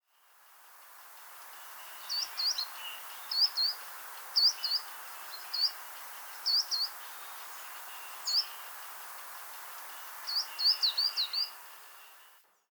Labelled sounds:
Coal Tit (Periparus ater)
- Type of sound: call, flight call
- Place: Ida Gerhard, Netherlands
- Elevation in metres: 10
- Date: 2021-10-18 07:39